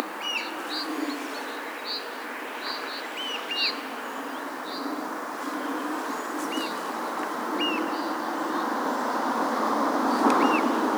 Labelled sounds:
Eurasian Oystercatcher (Haematopus ostralegus)
- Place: Eijsden, Eijsden-Margraten, Limburg, Netherlands
- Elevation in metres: 50
- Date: 2023-04-16 10:00